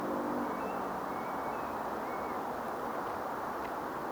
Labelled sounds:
Eurasian Stone-curlew (Burhinus oedicnemus)
- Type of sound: flight call, nocturnal flight call
- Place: Cimetière du Père Lachaise, France
- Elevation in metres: 90
- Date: 2020-02-21 19:14
- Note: A first for Paris city centre